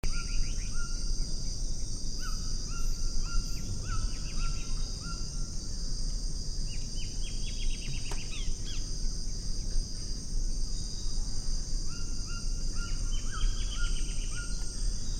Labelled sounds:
Black-chinned Antbird (Hypocnemoides melanopogon)
- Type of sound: song
- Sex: male
- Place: Porto Velho, Rondônia, Brazil
- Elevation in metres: 120
- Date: 2011-02-14 14:00